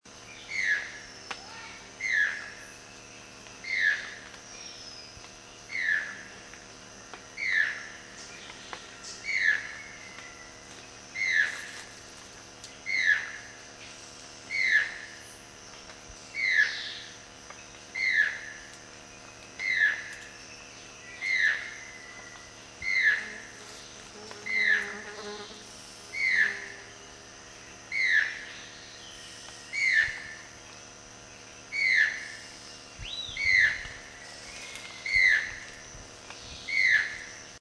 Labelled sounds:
Channel-billed Toucan (Ramphastos vitellinus)
- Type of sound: song
- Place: Novo Progresso, state of Pará, Brazil
- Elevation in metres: 100
- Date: 2008-07-26 08:00